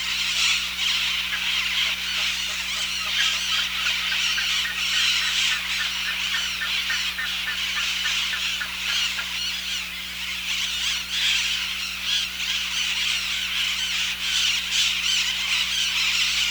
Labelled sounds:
Blue-crowned Parakeet (Thectocercus acuticaudatus)
- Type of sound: flight call